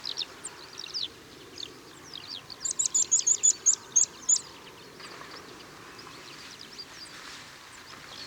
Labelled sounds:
Rock Bunting (Emberiza cia)
- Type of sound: flight call
- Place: Arrondissement d'Arles (near Saint-Martin-de-Crau), Bouches-du-Rhone, Provence-Alpes-Côte d'Azur, France
- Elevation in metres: 30
- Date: 2022-11-11 09:00